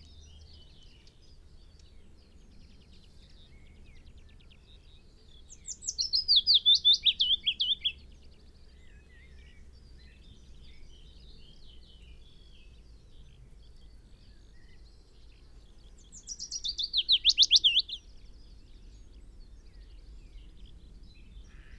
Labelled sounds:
Willow Warbler (Phylloscopus trochilus)
- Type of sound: song